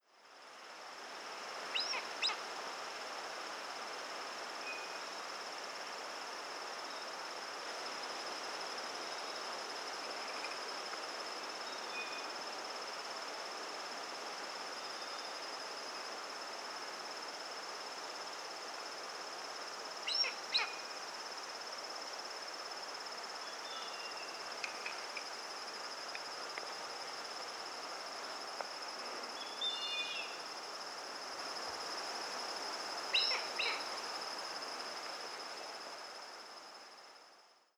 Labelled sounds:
Blyth's Hawk-Eagle (Nisaetus alboniger)
- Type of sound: flight call
- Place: Gunung Alab Tambunan Substation, Crocker Range National Park, Sabah, Malaysia
- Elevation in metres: 1900
- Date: 2017-12-27 09:34
- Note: ID based on comparision with XC292715. Did not get a good view as the individual was quite high and near the sun